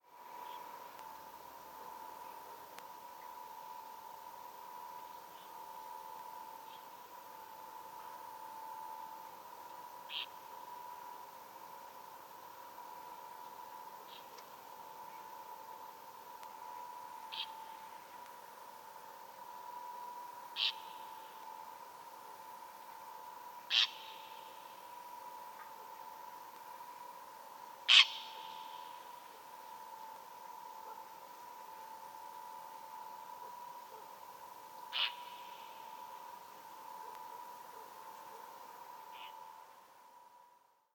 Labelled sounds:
Purple Heron (Ardea purpurea)
- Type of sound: nocturnal flight call
- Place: Cassen, Landes, Nouvelle-Aquitaine, France
- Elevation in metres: 50
- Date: 2020-08-05 01:42
- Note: very close. HP filter (800 Hz, 12db), fade in fade out